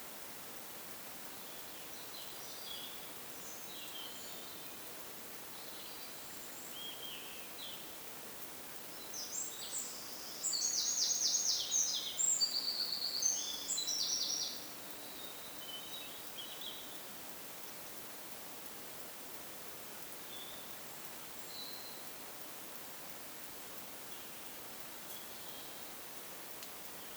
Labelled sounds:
Eurasian Wren (Troglodytes troglodytes)
- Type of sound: song